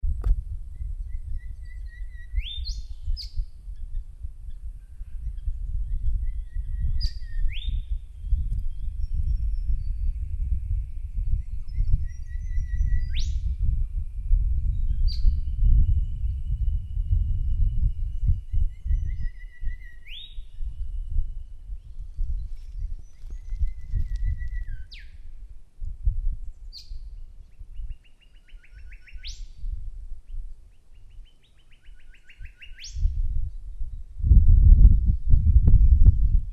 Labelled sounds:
Australian Golden Whistler (Pachycephala pectoralis)
- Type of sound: song
- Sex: male
- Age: adult
- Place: Heathcote-Graytown National Park, Greater Bendigo City, Victoria, Australia
- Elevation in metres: 440
- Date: 2009-11-24 10:00
- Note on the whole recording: Recorded with Zoom H2 in mp3 format; normalized